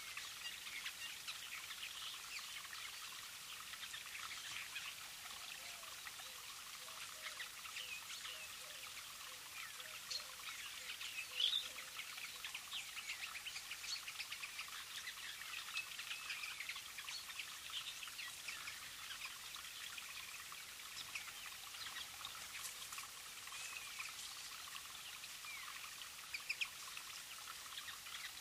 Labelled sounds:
Common Linnet (Linaria cannabina)